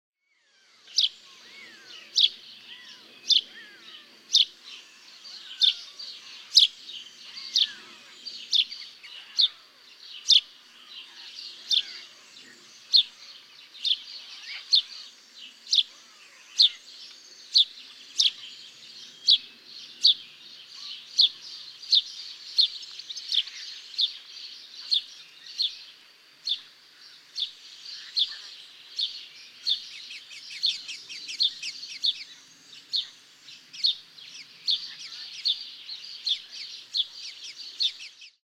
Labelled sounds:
House Sparrow (Passer domesticus)
- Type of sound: call
- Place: São João Baptista, Castelo de Vide, Portalegre, Portugal
- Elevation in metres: 320
- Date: 2018-05-07 11:30
- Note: In nests of White Stork and Grey heron, shared with Spanish Sparrow